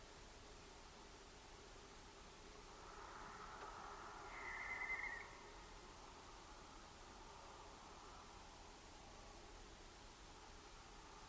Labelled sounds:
Western Barn Owl (Tyto alba)
- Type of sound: call, nocturnal flight call
- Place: Great Britain (near Roughton), Norfolk, England, United Kingdom
- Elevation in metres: 40
- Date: 2020-04-02 02:30